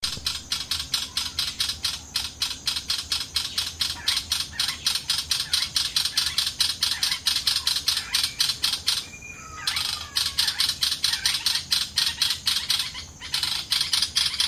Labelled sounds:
White-browed Robin-Chat (Cossypha heuglini)
- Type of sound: alarm call
- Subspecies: heuglini
- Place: Xanadu Farm, Lusaka, Zambia
- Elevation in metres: 1300
- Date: 2013-01-01 19:00
- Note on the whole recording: Late evening alarm calls from White-browed Robin Chat and Common Bulbul, resulting from a dog moving about nearby. This species is very common in the area, mainly in gardens and farmland. Highly territorial, with 4 pairs seen on a 40 acre area